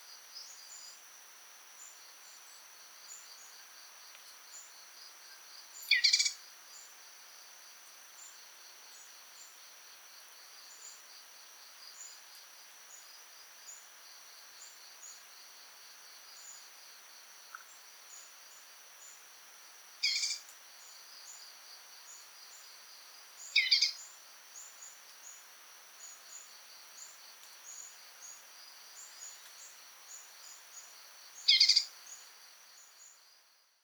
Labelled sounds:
Dark-necked Tailorbird (Orthotomus atrogularis)
- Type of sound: call